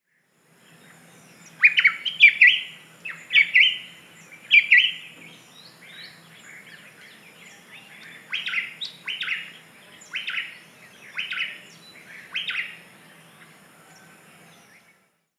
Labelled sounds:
Kikau (Foulehaio procerior)
- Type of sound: song
- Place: Sabeto Road, Western Division, Fiji
- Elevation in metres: 30
- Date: 2017-04-27 07:00